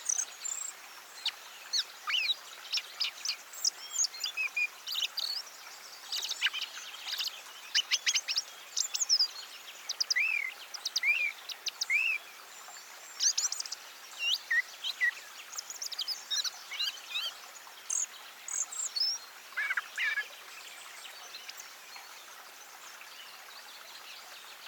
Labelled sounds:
Song Thrush (Turdus philomelos)
- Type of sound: subsong